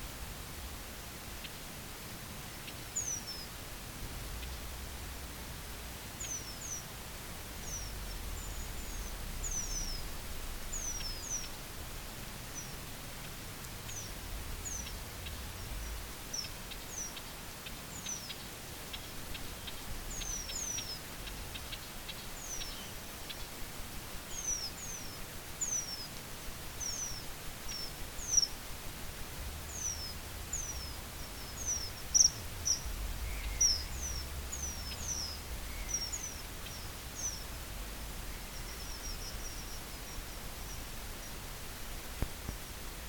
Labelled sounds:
Eurasian Penduline Tit (Remiz pendulinus)
- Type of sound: call